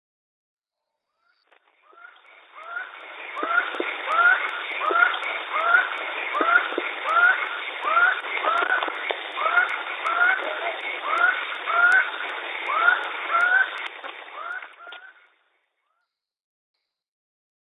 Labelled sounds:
Laughing Falcon (Herpetotheres cachinnans)
- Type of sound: song
- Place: Carrancas, Minas Gerais, Brazil
- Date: 2008-12-21 20:45